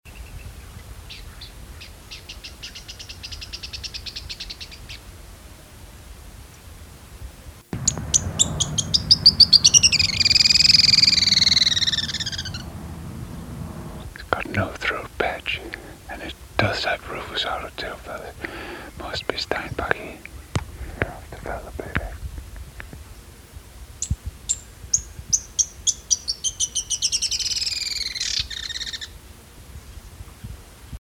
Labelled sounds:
Rusty-vented Canastero (Asthenes dorbignyi)
- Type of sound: chatter, stuttersong
- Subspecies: dorbignyi
- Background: Troglodytes aedon (one call at 28.5 s)
- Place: Tucumán: Quilmes road, Argentina
- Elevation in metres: 1770
- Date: 2007-04-25 09:08
- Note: First 7 s (chatter) natural, rest (stuttersong) after playback. Arid scrub with cacti and Prosopis trees on sandy soil. Id. changed from Pseudasthenes steinbachi after conferring with Nacho Areta